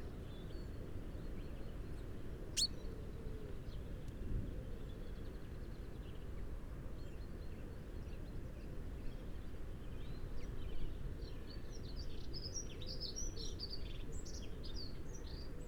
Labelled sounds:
Common Chaffinch (Fringilla coelebs)
- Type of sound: call